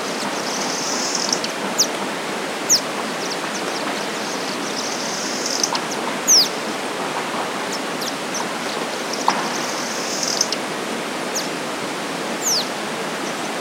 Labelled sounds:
Blue-and-white Swallow (Pygochelidon cyanoleuca)